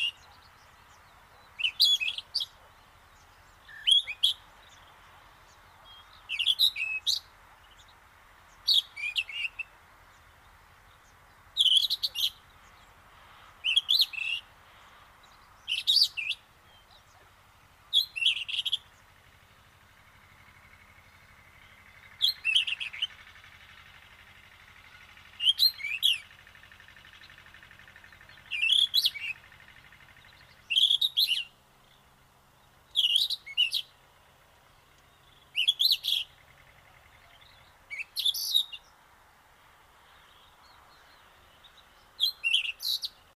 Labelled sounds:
Rufous-tailed Scrub Robin (Cercotrichas galactotes)
- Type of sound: song